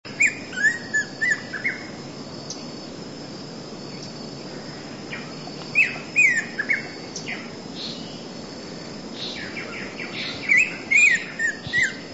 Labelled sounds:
Black-throated Grosbeak (Saltator fuliginosus)
- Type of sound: song
- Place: Boraceia Biological Station, SP state, Brazil
- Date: 1993-08-05
- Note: Variant